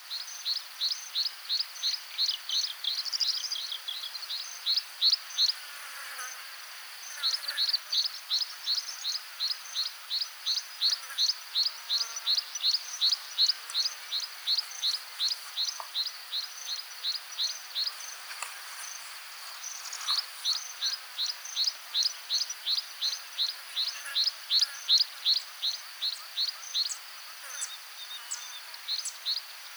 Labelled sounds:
Tawny-flanked Prinia (Prinia subflava)
- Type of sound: song
- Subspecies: subflava
- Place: Lac Tanma, Thies, Senegal
- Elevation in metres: 0
- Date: 2018-09-25 10:00